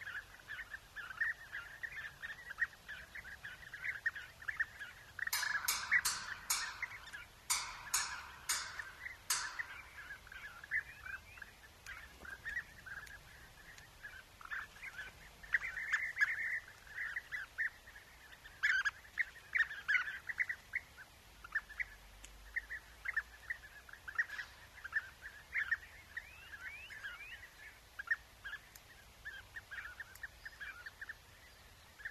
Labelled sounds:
European Bee-eater (Merops apiaster)